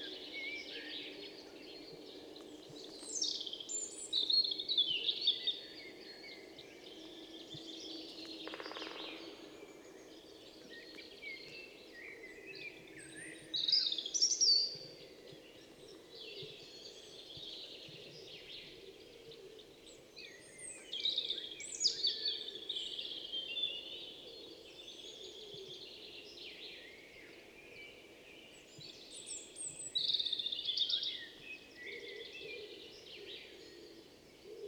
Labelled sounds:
Great Spotted Woodpecker (Dendrocopos major)
- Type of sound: drumming